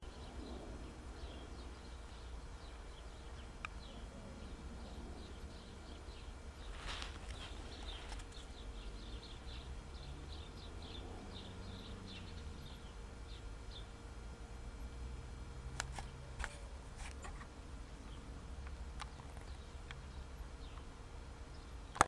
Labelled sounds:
House Sparrow (Passer domesticus)
- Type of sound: call
- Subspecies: domesticus
- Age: adult
- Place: Gmina Kęty (near Kęty), Powiat oświęcimski, Małopolskie, Poland
- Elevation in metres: 280
- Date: 2022-01-16 14:40
- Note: group in a hedge